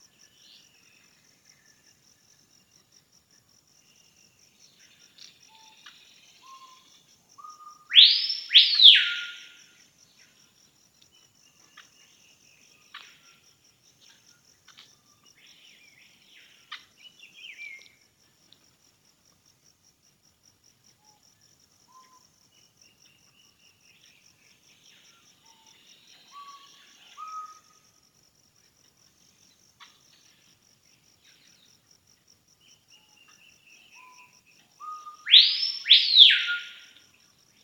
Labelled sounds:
Screaming Piha (Lipaugus vociferans)
- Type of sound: song